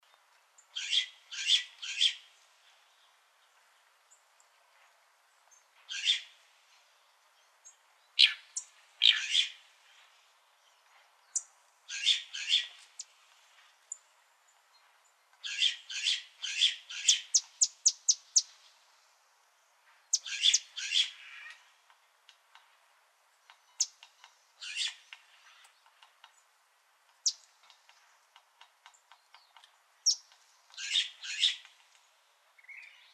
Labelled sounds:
California Scrub Jay (Aphelocoma californica)
- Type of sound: call
- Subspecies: hypoleuca
- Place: Caduaño, Baja California Sur, Mexico
- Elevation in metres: 200
- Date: 2019-02-22 11:37